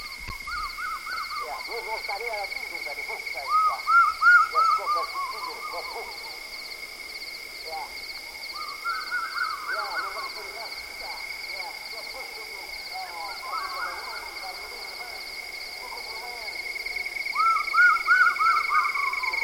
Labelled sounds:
Black-billed Koel (Eudynamys melanorhynchus)
- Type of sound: song
- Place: Gunung Ambang, Sulawesi, Indonesia
- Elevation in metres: 1300
- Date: 2014-09-11 18:30